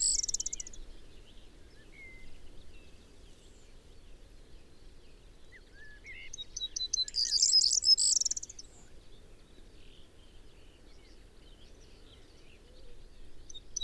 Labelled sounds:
Corn Bunting (Emberiza calandra)
- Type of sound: song